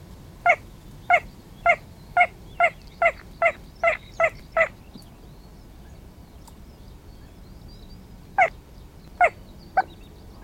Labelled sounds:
Little Crake (Zapornia parva)
- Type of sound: song
- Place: Valgeranna, Pärnu City, Pärnu County, Estonia
- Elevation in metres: 0
- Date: 2022-06-16 19:30